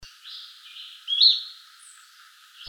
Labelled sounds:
Sad Flycatcher (Myiarchus barbirostris)
- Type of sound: call
- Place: Marshall's Pen, Mandeville, Jamaica
- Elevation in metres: 20
- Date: 1994-04-11 07:30